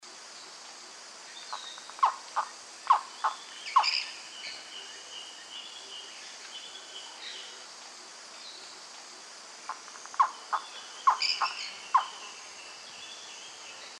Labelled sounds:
Manu Antbird (Cercomacra manu)
- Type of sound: song
- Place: Parque Estadual Chandless, Santa Rosa do Purus, Acre, Brazil
- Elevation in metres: 220
- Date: 2008-08-08 13:26
- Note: DCB 631-4Ab